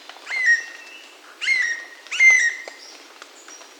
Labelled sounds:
Subtropical Cacique (Cacicus uropygialis)
- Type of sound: call
- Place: Cabañas San Isidro, Cosanga, Quijos, Napo, Ecuador
- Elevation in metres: 2100
- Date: 2002-11-21 00:00